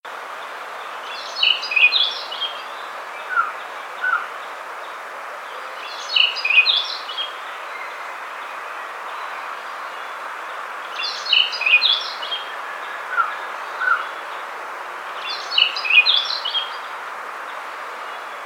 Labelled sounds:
Black-headed Nightingale-Thrush (Catharus mexicanus)
- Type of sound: song
- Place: Xalapa Enríquez, Xalapa, Veracruz, Mexico
- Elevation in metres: 1400
- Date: 2016-04-19 08:00